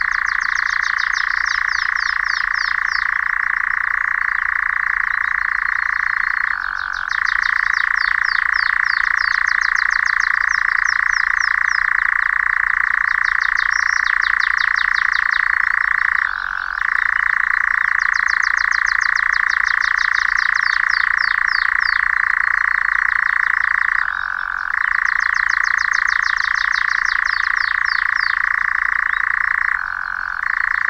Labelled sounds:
European Nightjar (Caprimulgus europaeus)
- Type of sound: song